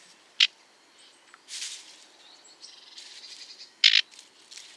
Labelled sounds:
Eurasian Reed Warbler (Acrocephalus scirpaceus)
- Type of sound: "trret" call, call, rattle
- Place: Les Bréviaires, Yvelines, Île-de-France, France
- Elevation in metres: 170
- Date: 2019-08-03 06:30